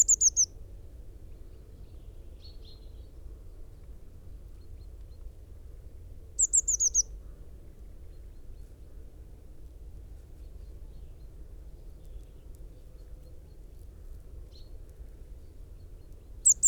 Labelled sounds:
Eurasian Blue Tit (Cyanistes caeruleus)
- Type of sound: call
- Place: Ryedale District (near Helperthorpe), North Yorkshire, England, United Kingdom
- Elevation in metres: 80
- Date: 2018-02-06 09:27
- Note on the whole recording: Blue tit calls ... not filtered ... parabolic ... background noise ... three birds